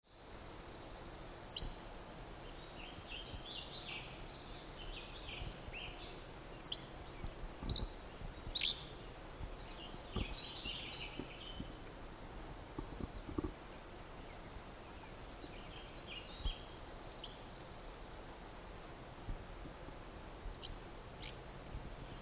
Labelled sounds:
American Dusky Flycatcher (Empidonax oberholseri)
- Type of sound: song
- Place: Canoe Reach, Kinbasket Lake, British Columbia, Canada
- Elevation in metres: 750
- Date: 2014-06-10 10:00